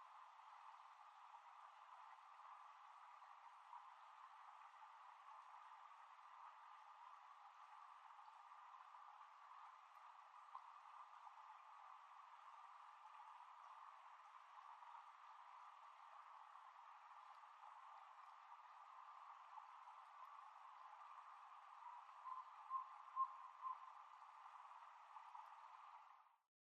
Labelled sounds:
Mountain Pygmy Owl (Glaucidium gnoma)
- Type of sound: song